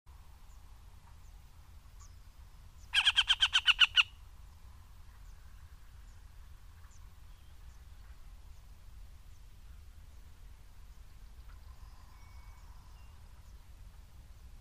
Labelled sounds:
Montagu's Harrier (Circus pygargus)
- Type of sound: alarm call
- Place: Sierra Norte de Sevilla (near Gerena), Sevilla, Andalucía, Spain
- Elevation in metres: 60
- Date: 2017-04-06